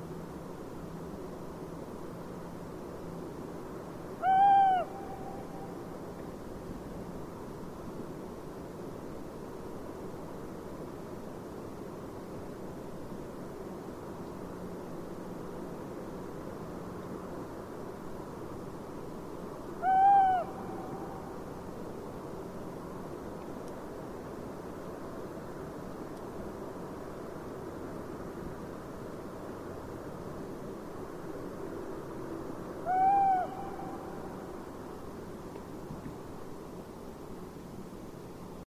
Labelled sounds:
Tawny Owl (Strix aluco)
- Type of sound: song